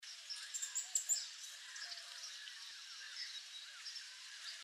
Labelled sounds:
Broad-billed Hummingbird (Cynanthus latirostris)
- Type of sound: call
- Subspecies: magicus
- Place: Alamos, Sonora, Mexico
- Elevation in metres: 300
- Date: 2018-05-14 13:08
- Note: high-pitched call of male in flight near feeder